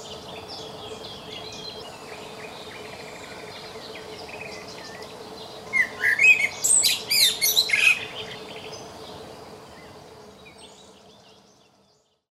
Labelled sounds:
Common Blackbird (Turdus merula)
- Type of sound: song